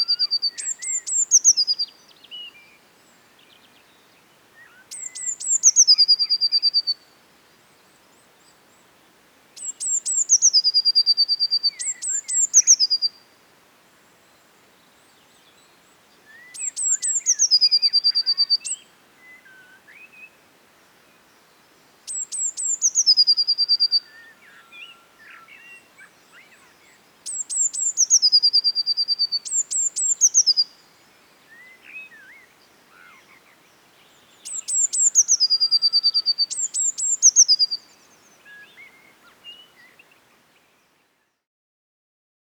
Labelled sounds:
Eurasian Blue Tit (Cyanistes caeruleus)
- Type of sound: call